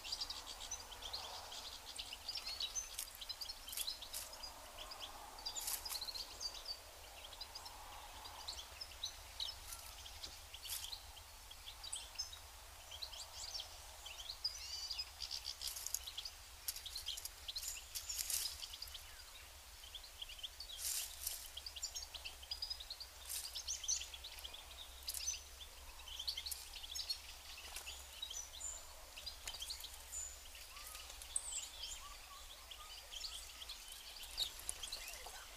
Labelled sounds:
European Goldfinch (Carduelis carduelis)